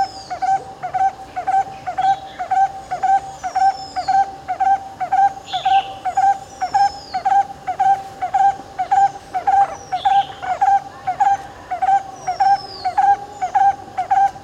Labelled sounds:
Brown-headed Barbet (Psilopogon zeylanicus)